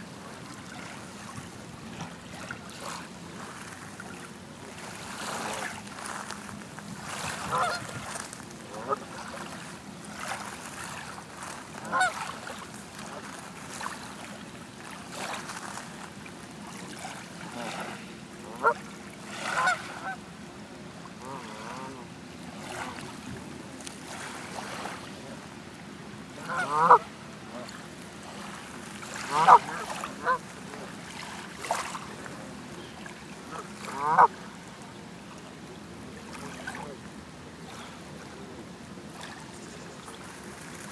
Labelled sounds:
Canada Goose (Branta canadensis)